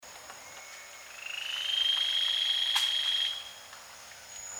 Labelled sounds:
Golden-collared Woodpecker (Veniliornis cassini)
- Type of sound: song
- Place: Estrada do Neri, Parque Nacional do Viruá, Caracaraí, Roraima, Brazil
- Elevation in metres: 70
- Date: 2011-01-26 08:30